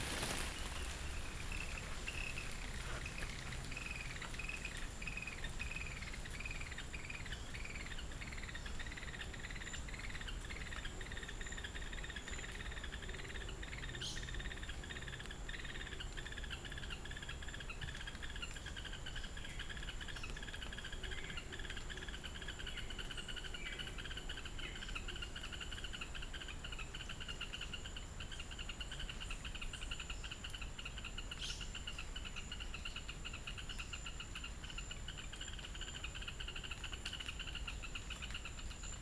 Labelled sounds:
Plain-brown Woodcreeper (Dendrocincla fuliginosa)
- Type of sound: song
- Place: Pipeline Road, Soberania National Park, Panama
- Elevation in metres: 70
- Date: 2017-03-03 08:12